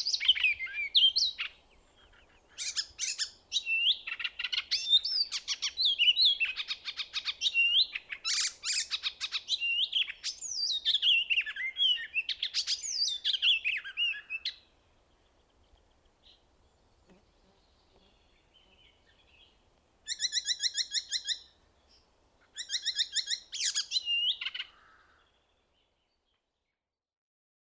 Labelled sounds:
Icterine Warbler (Hippolais icterina)
- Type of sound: song